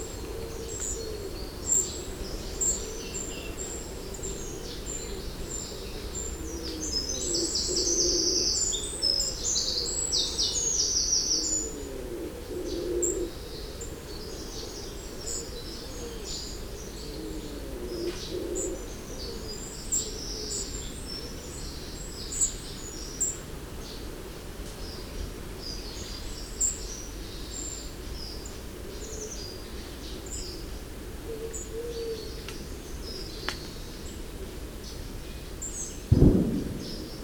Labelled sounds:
Spotted Flycatcher (Muscicapa striata)